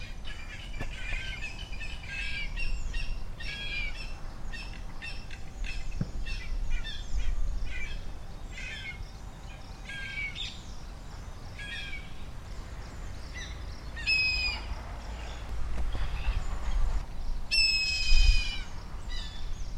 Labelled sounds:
Indian Grey Hornbill (Ocyceros birostris)
- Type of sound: call
- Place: ICRISAT, Telangana, India
- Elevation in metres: 550
- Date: 2019-08-17 09:00